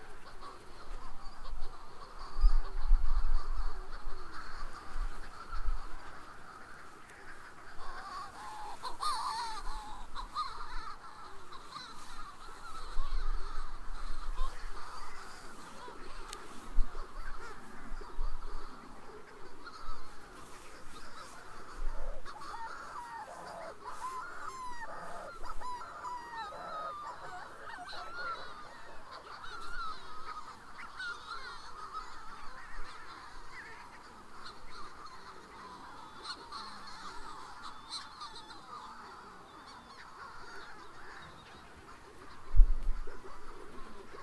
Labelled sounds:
Manx Shearwater (Puffinus puffinus)